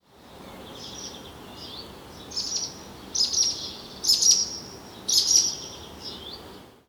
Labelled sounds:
Barn Swallow (Hirundo rustica)
- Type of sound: flight call
- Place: Urbanização Mato Santo Espírito, Tavira, Faro, Portugal
- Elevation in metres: 30
- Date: 2020-04-24 08:43